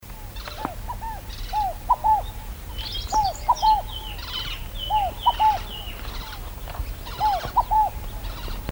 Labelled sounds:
Scaled Dove (Columbina squammata)
- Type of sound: song
- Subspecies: ridgwayi
- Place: Sabana Grande (aprox 20 km al W de la ciudad de Riohacha), Municipio Riohacha, La Guajira, Colombia
- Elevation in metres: 3
- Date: 2000-11-01